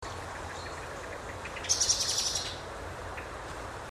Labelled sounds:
Common Blackbird (Turdus merula)
- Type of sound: alarm call
- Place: Genneper Parken, Eindhoven, Noord-Brabant, Netherlands
- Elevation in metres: 20
- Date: 2019-11-13 10:30